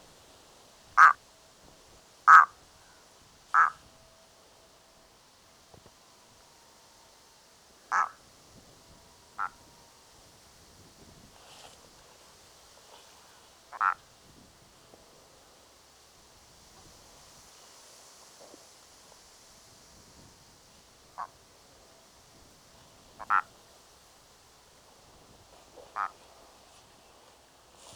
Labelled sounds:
Red-throated Loon (Gavia stellata)
- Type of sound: call
- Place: Stokkseyri, Southern Region, Iceland
- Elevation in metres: 0
- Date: 2018-08-15 21:00